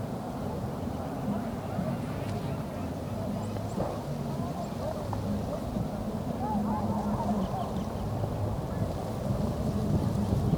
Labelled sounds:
Scissor-tailed Kite (Chelictinia riocourii)